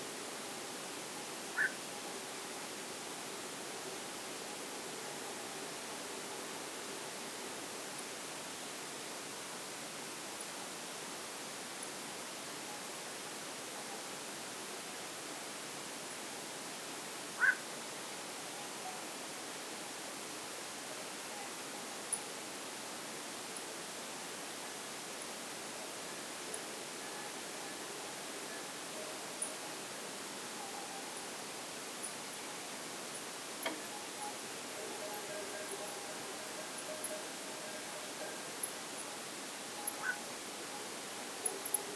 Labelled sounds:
Black-crowned Night Heron (Nycticorax nycticorax)
- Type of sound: nocturnal flight call
- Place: Tierra de Barros (near Hornachos), Badajoz, Extremadura, Spain
- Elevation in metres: 550
- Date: 2020-04-27 03:00